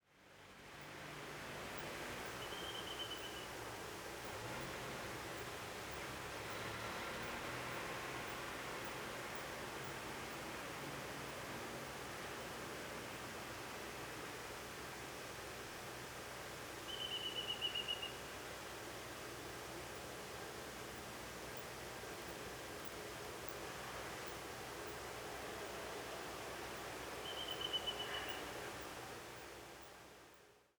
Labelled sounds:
Eurasian Whimbrel (Numenius phaeopus)
- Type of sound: nocturnal flight call
- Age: adult
- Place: Baix Ebre (near L'Ametlla de Mar), Tarragona, Catalunya, Spain
- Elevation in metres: 20
- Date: 2023-05-02 22:30